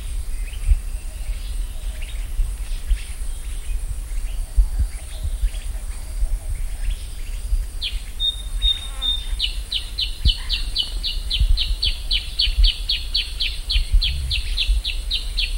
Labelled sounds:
Black-headed Bulbul (Brachypodius melanocephalos)
- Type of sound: call